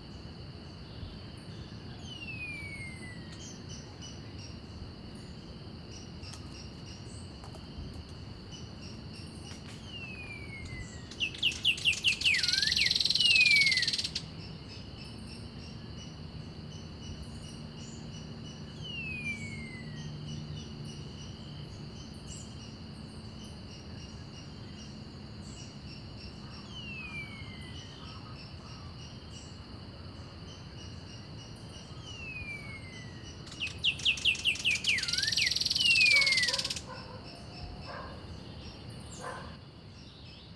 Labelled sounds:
Black-winged Saltator (Saltator atripennis)
- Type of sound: song